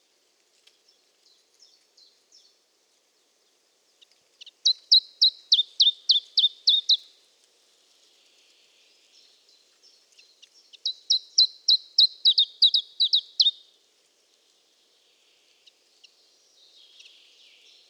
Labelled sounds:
Iberian Chiffchaff (Phylloscopus ibericus)
- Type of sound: song